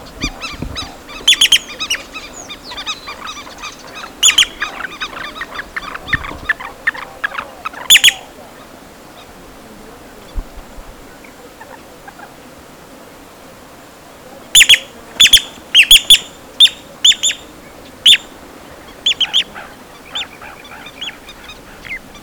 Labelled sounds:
White-crowned Lapwing (Vanellus albiceps)
- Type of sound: call
- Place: Kilombero river (sailing on the river), near Ifakara bridge, Ulanga, Morogoro Region, Tanzania
- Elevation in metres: 245
- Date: 2019-06-30 11:07
- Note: Volume increase and high pass applied using Audacity. Listen for the three 'burst' of sharp high pitched short series of calls. Seems to be two species of lapwings here: first the african wattled lapwing then in short burst with higher pitched notes the White-crowned (aka white-headed) lapwing